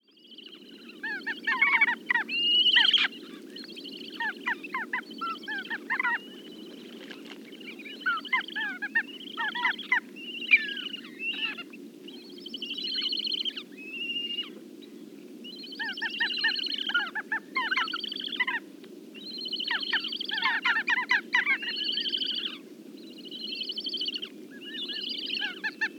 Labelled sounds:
Crab-plover (Dromas ardeola)
- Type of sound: call
- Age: adult, juvenile
- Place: Khara Beraja, Jamnagar, Gujarat, India
- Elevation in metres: 0
- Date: 2007-03-03 11:00